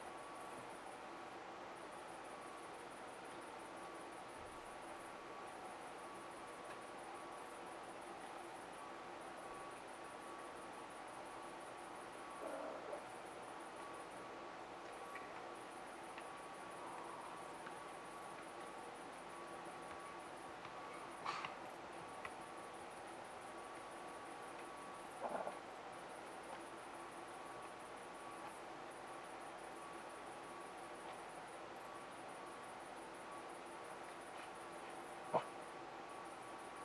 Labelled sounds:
Eurasian Bittern (Botaurus stellaris)
- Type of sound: flight call